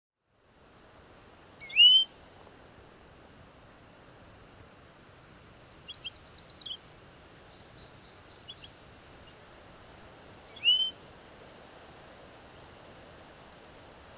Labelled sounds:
Spectacled Finch (Callacanthis burtoni)
- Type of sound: call
- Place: Lidder Valley, Aru to Lidderwat, Jammu and Kashmir, India
- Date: 2019-06-21 6:38